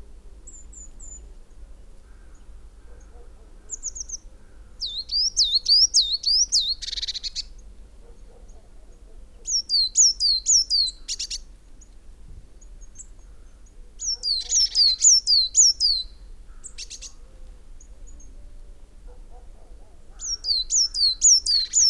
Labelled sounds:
Coal Tit (Periparus ater)
- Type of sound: song